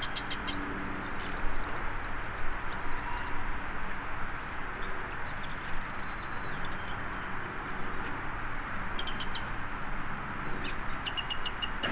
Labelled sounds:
Virginia Rail (Rallus limicola)
- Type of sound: Recorded on a Marantz PMD661 recorder using a Sennheiser ME66 microphone. playback-used:no